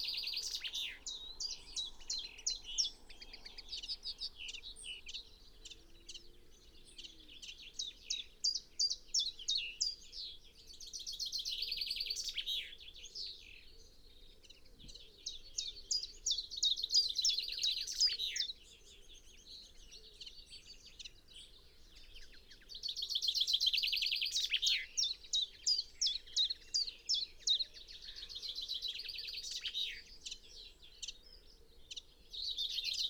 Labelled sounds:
Common Chiffchaff (Phylloscopus collybita)
- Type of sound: song